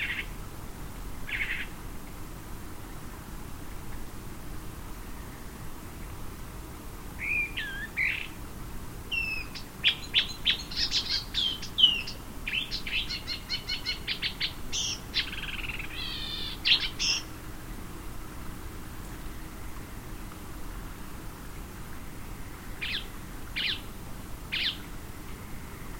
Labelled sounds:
Marsh Warbler (Acrocephalus palustris)
- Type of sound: song